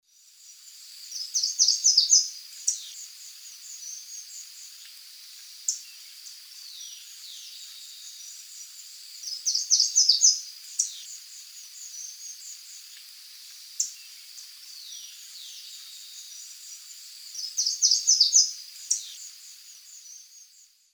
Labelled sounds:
Slate-throated Whitestart (Myioborus miniatus)
- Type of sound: call, song
- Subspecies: ballux
- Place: Napo: 'Cabañas San Isidro', 1-2 km SW Cosanga, Ecuador
- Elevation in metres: 2050